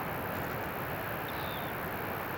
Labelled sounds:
Dunlin (Calidris alpina)
- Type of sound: call, nocturnal flight call
- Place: Cost ar Reun, Ouessant, Finistère, Bretagne, France
- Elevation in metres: 20
- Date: 2019-09-22 02:00